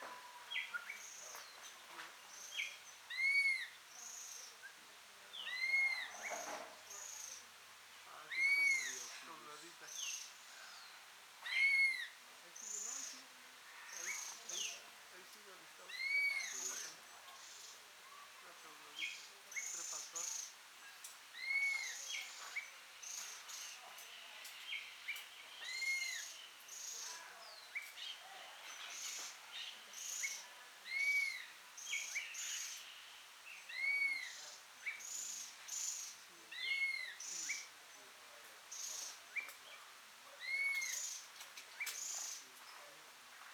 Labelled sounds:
Dusky-capped Flycatcher (Myiarchus tuberculifer)
- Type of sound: call